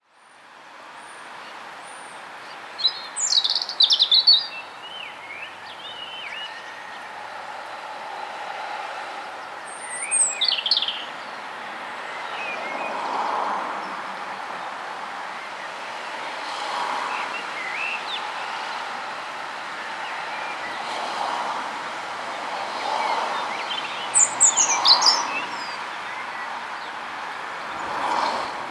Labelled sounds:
European Robin (Erithacus rubecula)
- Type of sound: song
- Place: Bell Green, Coventry, West Midlands, England, United Kingdom
- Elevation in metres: 90
- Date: 2018-04-08 18:51